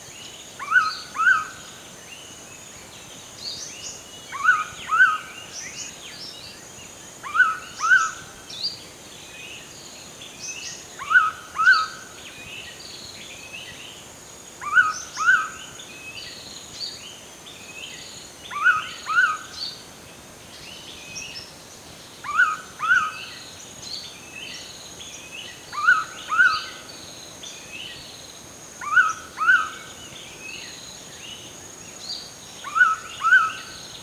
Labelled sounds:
Mangrove Pitta (Pitta megarhyncha)
- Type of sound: song
- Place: Peninsular Malaysia (near Kuala Selangor), Selangor, Malaysia
- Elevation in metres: 10
- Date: 1983-01-13 09:30
- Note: Two birds a few m up in trees, inside mangroves along Selangor River